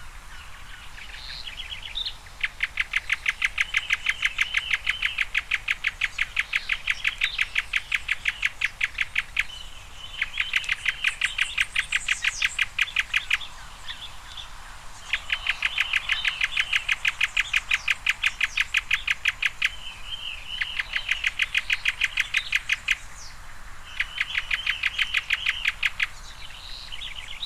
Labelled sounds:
Serra Antwren (Formicivora serrana)
- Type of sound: song